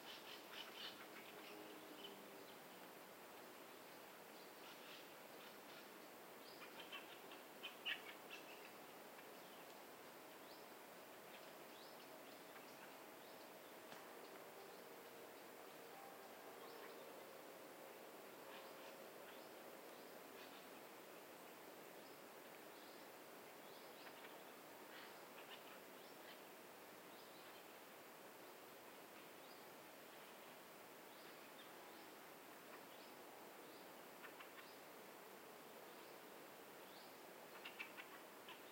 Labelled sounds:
Fieldfare (Turdus pilaris)